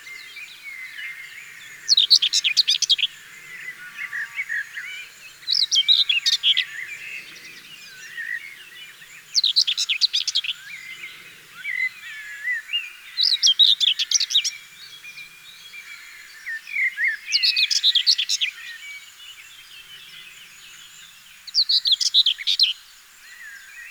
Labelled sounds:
Common Whitethroat (Curruca communis)
- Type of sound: song